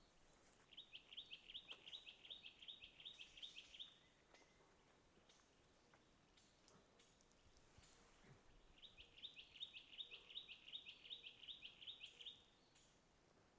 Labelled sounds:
Buff-throated Apalis (Apalis rufogularis)
- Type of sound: song
- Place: Kumbira Forest Reserve, Conda, Cuanza Sul Province, Angola
- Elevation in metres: 850
- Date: 2023-08-10 10:30
- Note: Buff-throated & Black-throated in the same tree. Sounds seemed to be coming from a Buff-throated